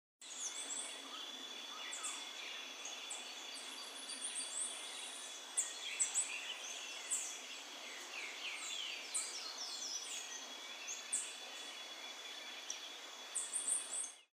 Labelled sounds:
Brown Tanager (Orchesticus abeillei)
- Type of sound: song
- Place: Intervales State Park. Mirante, Brazil
- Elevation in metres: 900
- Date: 2013-12-28 10:16